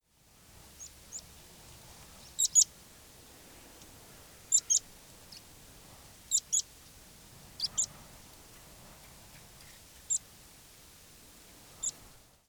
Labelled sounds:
Meadow Pipit (Anthus pratensis)
- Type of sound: flight call
- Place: Trizac, Cantal, Auvergne-Rhône-Alpes, France
- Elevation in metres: 1300
- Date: 2017-10-17 09:30
- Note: Active migration. High-pass filtered (1500Hz, 6dB)